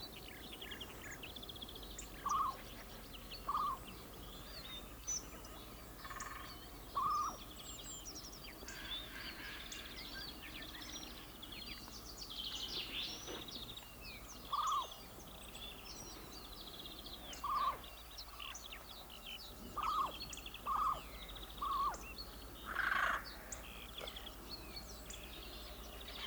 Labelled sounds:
Eurasian Jay (Garrulus glandarius)